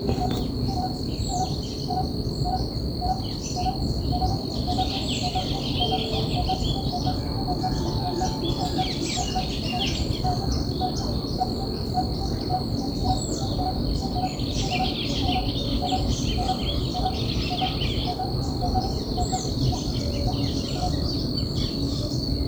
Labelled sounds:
Coppersmith Barbet (Psilopogon haemacephalus)
- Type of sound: song
- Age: adult
- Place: Indian Institute of Science (near Bengaluru), Bangalore Division, Karnataka, India
- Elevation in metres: 950
- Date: 2023-10-27 06:30